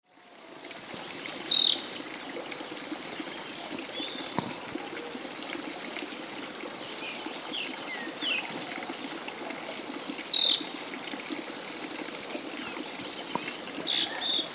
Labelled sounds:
Mottle-backed Elaenia (Elaenia gigas)
- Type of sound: call
- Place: Palanda Valladolid Road, Zamora Chinchipe, Ecuador
- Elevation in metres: 1400
- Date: 2016-02-22 07:15